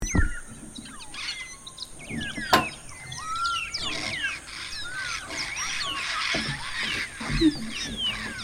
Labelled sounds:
Grey Parrot (Psittacus erithacus)
- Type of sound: song
- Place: Lobeke National Park, Gran Savanna, platform, Cameroon
- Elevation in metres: 400
- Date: 2019-03-14 17:00
- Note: Probably? same group as XC492336